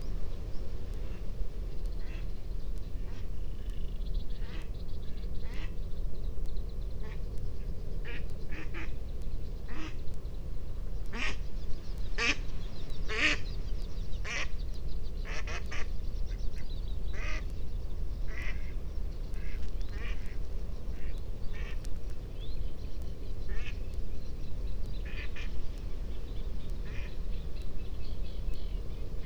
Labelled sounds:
Gadwall (Mareca strepera)
- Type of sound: call, flight call
- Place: Tacumshin Lake (East End), County Wexford, Ireland
- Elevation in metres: 0
- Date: 2023-05-13 04:30